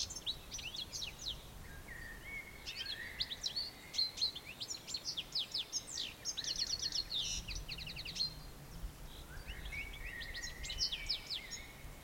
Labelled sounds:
European Goldfinch (Carduelis carduelis)
- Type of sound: song